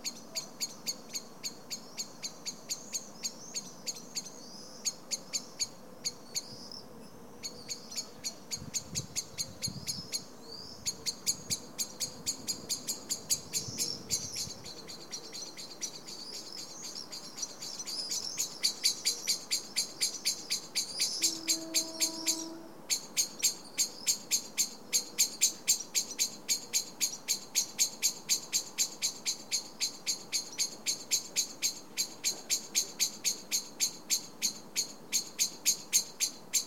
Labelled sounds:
Common Blackbird (Turdus merula)
- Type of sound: alarm call